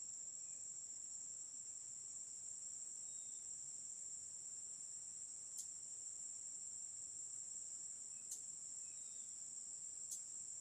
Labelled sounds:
Orange-billed Sparrow (Arremon aurantiirostris)
- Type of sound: call